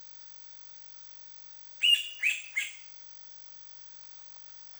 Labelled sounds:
Pale-crested Woodpecker (Celeus lugubris)
- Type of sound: song
- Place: Barão de Melgaço, Mato Grosso, Brazil
- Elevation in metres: 130
- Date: 2023-12-07 17:00